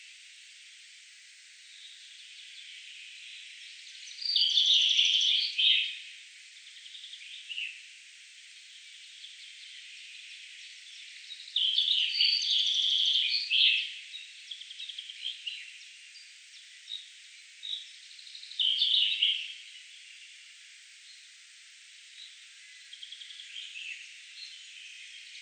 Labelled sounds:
Common Chaffinch (Fringilla coelebs)